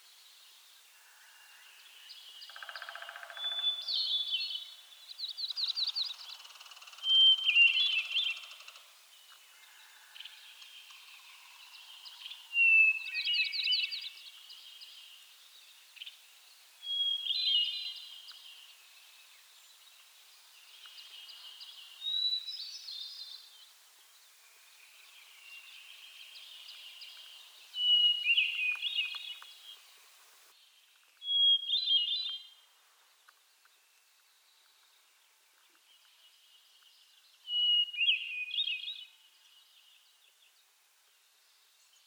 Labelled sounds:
Hermit Thrush (Catharus guttatus)
- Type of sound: song